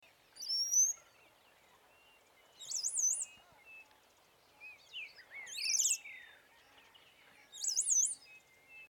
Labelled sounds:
Grey-winged Inca Finch (Incaspiza ortizi)
- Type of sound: song
- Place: Hacienda Limón, west of Balsas, Cajamarca, Peru
- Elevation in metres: 1600
- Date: 2006-12-08